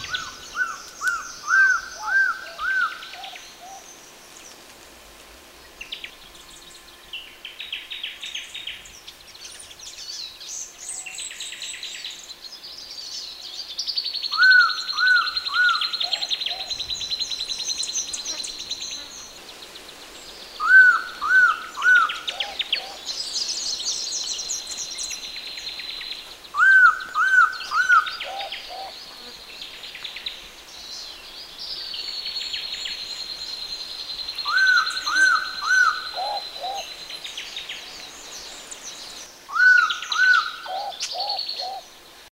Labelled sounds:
Running Coua (Coua cursor)
- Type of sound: song